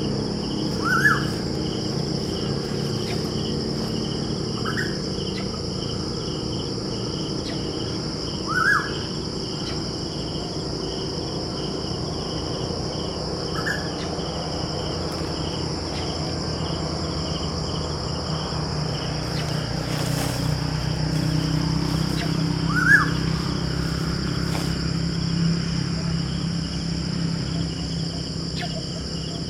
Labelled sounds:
Asian Koel (Eudynamys scolopaceus)
- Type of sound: call